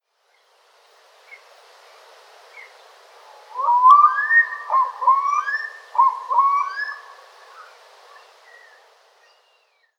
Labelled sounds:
Black-throated Loon (Gavia arctica)
- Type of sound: song
- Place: Enonkoski kirkonkylä, Southern Savonia, Finland
- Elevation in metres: 80
- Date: 2017-06-14 07:40